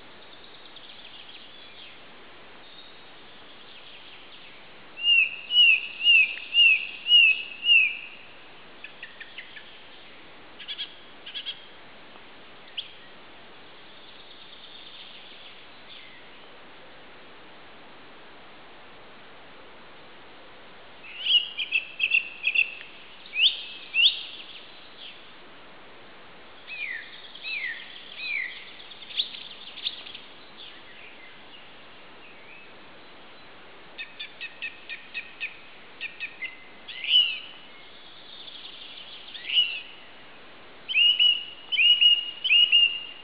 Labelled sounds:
Song Thrush (Turdus philomelos)